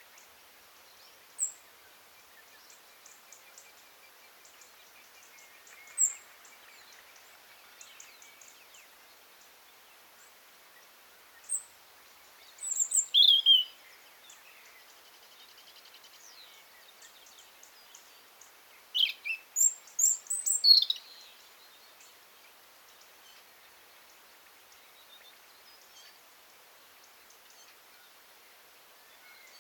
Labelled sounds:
European Robin (Erithacus rubecula)